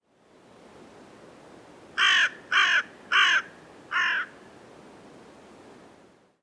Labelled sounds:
Hooded Crow (Corvus cornix)
- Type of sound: flight call
- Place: Kabli Bird Observatory, Estonia
- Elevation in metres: 10
- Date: 2021-09-23 08:00